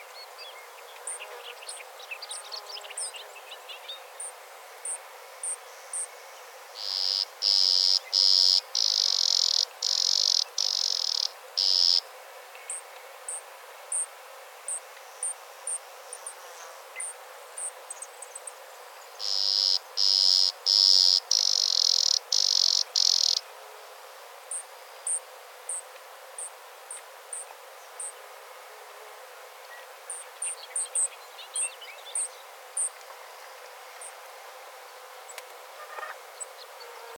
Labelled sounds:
Clay-colored Sparrow (Spizella pallida)